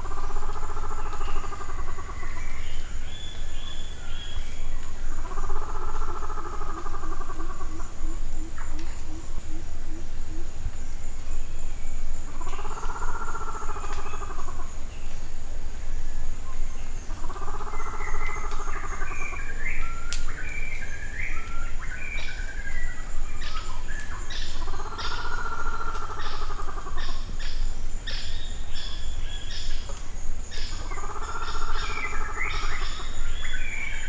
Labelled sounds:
Germain's Peacock-Pheasant (Polyplectron germaini)
- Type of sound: call